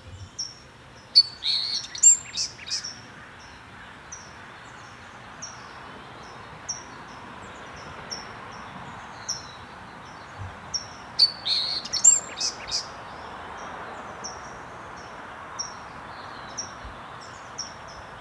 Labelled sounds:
Song Sparrow (Melospiza melodia)
- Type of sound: song